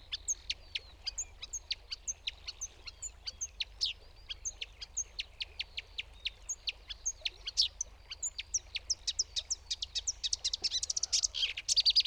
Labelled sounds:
Marsh Warbler (Acrocephalus palustris)
- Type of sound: song